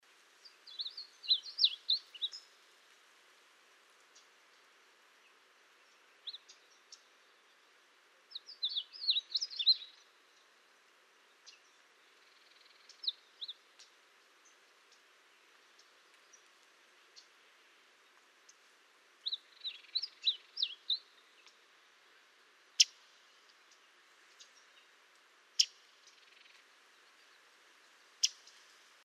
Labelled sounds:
Orange-breasted Bunting (Passerina leclancherii)
- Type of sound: call, song
- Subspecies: grandior
- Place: near Arriaga, Chiapas, Mexico
- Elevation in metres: 200
- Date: 2015-03-29 17:58
- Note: several intervals altered; filtered for wind, traffic; male in response to playback